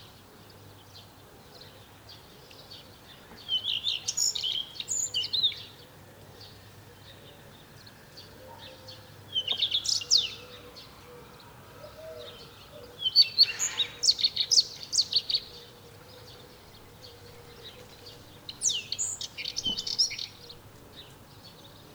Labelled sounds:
Common Redstart (Phoenicurus phoenicurus)
- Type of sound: song